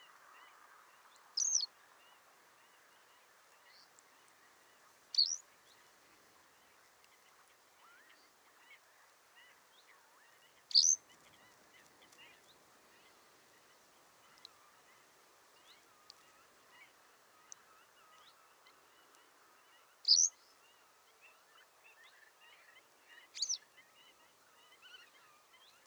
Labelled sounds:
Western Yellow Wagtail (Motacilla flava)
- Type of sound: song